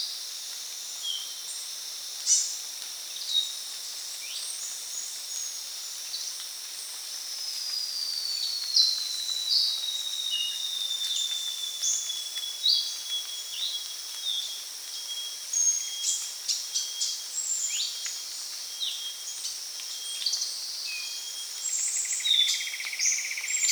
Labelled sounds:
Visayan Blue Fantail (Rhipidura samarensis)
- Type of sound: call